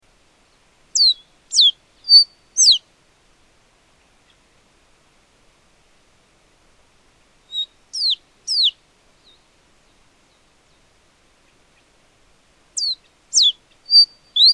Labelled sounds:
White-rimmed Brushfinch (Atlapetes leucopis)
- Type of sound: song
- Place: La Sofia road, Sucumbios, Ecuador
- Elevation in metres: 2300
- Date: 2011-09-01 17:45
- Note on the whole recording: natural vocalization; song given in the evening from the top of a medium-height, exposed tree in a brushy valley. This song was simpler than the songs I heard at dawn from the same species